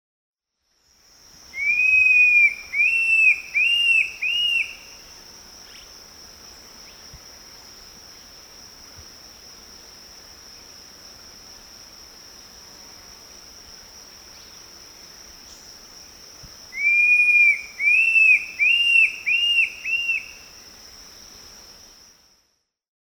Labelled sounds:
Tufted Antshrike (Mackenziaena severa)
- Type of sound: song
- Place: RPPN Serra Bonita, Camacan, Bahia., Brazil
- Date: 2008-05-25 9:57